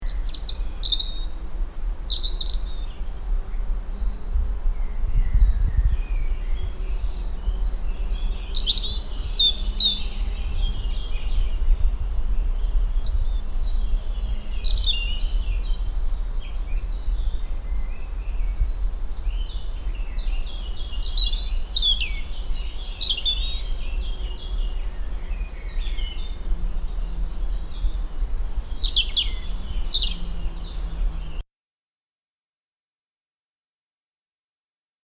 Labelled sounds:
European Robin (Erithacus rubecula)
- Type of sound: song
- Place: Parc Chlorophile Ayros Arbouix, France
- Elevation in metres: 450
- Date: 2010-06-03